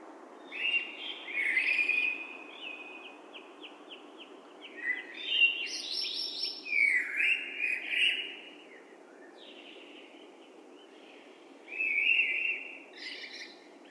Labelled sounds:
Chinese Blackbird (Turdus mandarinus)
- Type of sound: dawn song